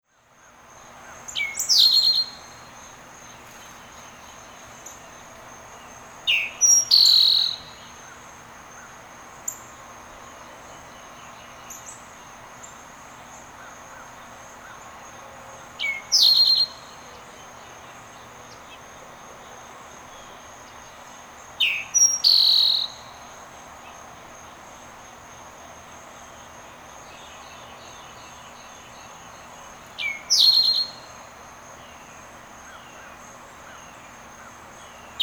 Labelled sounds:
Eastern Towhee (Pipilo erythrophthalmus)
- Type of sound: song
- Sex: male
- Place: Bluffton, Beaufort County, South Carolina, United States
- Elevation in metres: 10
- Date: 2016-07-17 06:30
- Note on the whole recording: Neighborhood bird. High pass filter in Audacity